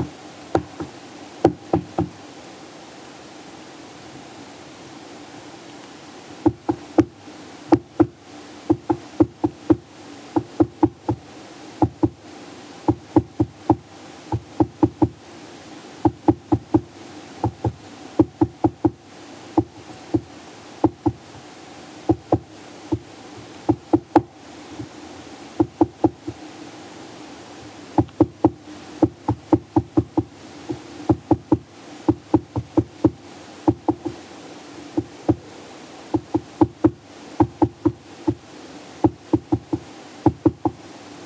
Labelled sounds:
Black Woodpecker (Dryocopus martius)
- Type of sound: drumming